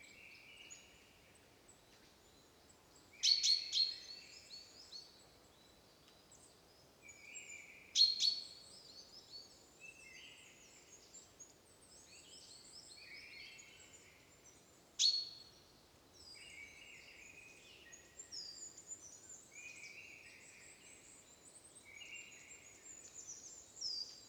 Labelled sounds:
Common Chaffinch (Fringilla coelebs)
- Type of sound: call